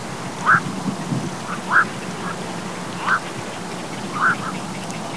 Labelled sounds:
Black-crowned Night Heron (Nycticorax nycticorax)
- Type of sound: song
- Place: Jakes Landing Road, Cape May County, New Jersey, United States
- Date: 1993-05-01